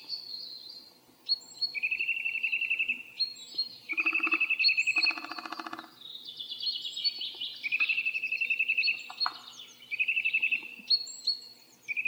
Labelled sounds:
Eurasian Three-toed Woodpecker (Picoides tridactylus)
- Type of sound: drumming